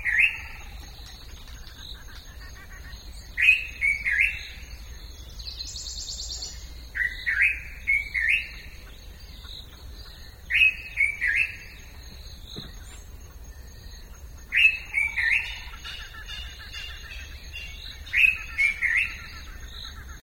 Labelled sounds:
Dark-capped Bulbul (Pycnonotus tricolor)
- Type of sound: call